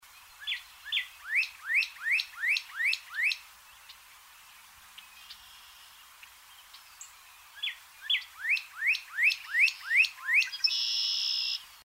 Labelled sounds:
Northern Cardinal (Cardinalis cardinalis)
- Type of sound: song
- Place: Riviera Rd, backyard, United States
- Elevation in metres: 320
- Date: 2015-03-15 07:30